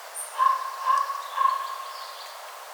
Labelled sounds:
Northern Raven (Corvus corax)
- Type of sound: call
- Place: Baikal Ringing Station, Tankhoy, Irkutsk, Russian Federation
- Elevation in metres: 440
- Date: 2018-05-30 15:04